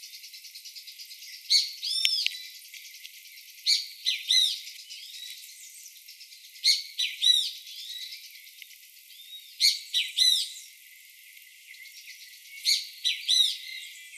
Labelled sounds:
Great Kiskadee (Pitangus sulphuratus)
- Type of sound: song
- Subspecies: sulphuratus
- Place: Moyobamba, San Martín, Peru
- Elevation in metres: 850
- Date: 2018-09-07 17:30